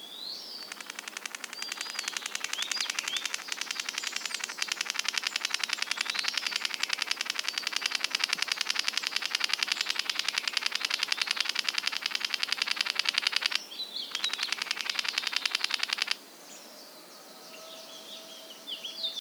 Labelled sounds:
Brown Bush Warbler (Locustella luteoventris)
- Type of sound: song